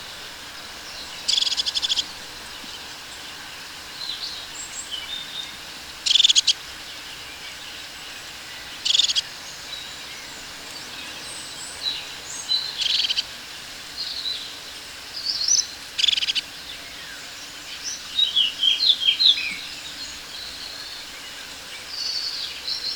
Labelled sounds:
European Crested Tit (Lophophanes cristatus)
- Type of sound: song
- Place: Sare, Pyrénées-Atlantiques, Nouvelle-Aquitaine, France
- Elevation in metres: 180
- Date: 2017-02-21 09:30